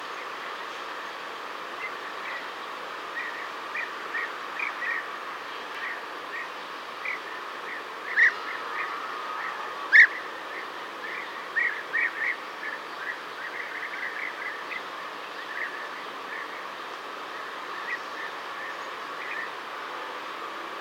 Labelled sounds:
European Bee-eater (Merops apiaster)
- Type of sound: flight call
- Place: Plaça Vila VNG - Catalunya, Spain
- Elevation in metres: 20
- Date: 2021-04-19 07:25